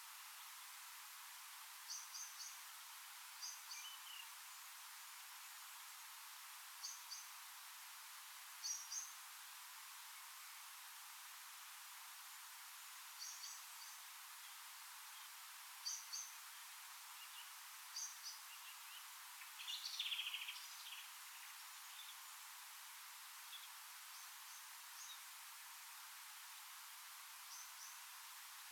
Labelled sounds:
Common Blackbird (Turdus merula)